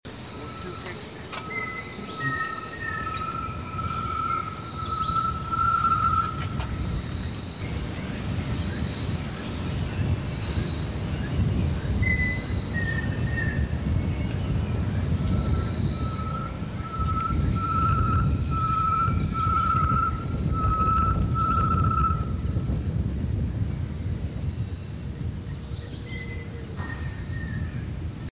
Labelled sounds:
Great Tinamou (Tinamus major)
- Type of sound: song
- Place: Canopy Tower, Panama
- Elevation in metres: 240
- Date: 2002-08-02